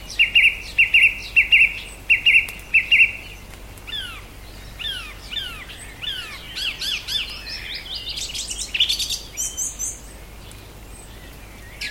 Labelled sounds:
Song Thrush (Turdus philomelos)
- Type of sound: song